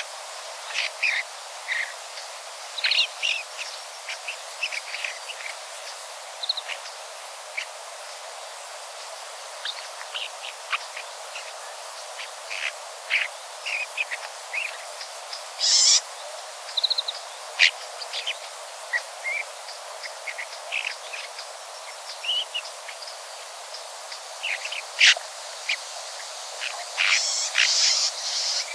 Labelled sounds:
Red-backed Shrike (Lanius collurio)
- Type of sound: begging call